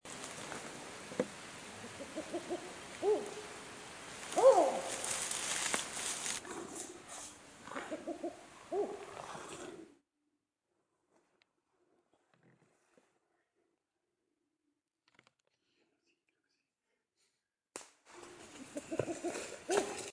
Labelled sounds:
Black-banded Owl (Strix huhula)
- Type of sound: song
- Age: adult
- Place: Deseado, General Manuel Belgrano Department, Misiones Province, Argentina
- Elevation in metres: 400
- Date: 2021-05-23 20:10